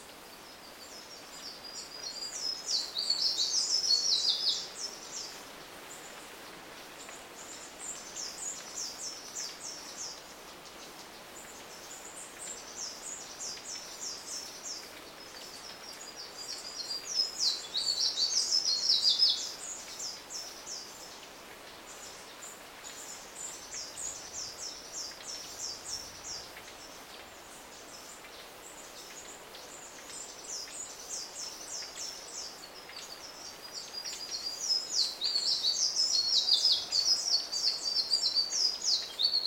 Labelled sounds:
Golden-fronted Whitestart (Myioborus ornatus)
- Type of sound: song
- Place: Sonsón, Antioquia, Vereda San Francisco, Cerro de las Palomas, Páramo de Sonsón, Colombia
- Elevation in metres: 2800
- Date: 2010-01-07 07:30